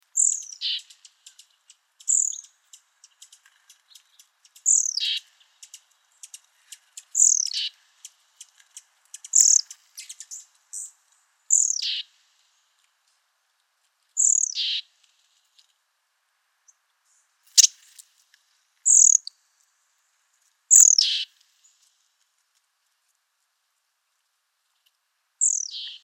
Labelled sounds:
Mexican Chickadee (Poecile sclateri)
- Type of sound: call
- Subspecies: eidos
- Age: adult
- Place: Crest Trail, Chiricahua Mountains, United States
- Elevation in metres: 2600
- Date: 2020-09-16 09:17